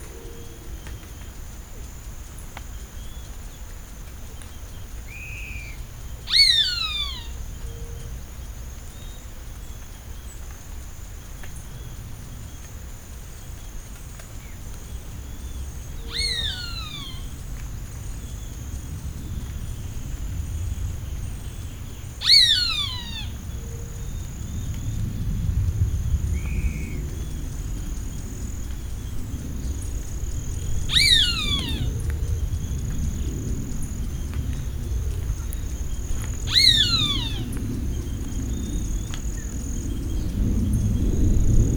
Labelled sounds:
Roadside Hawk (Rupornis magnirostris)
- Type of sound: song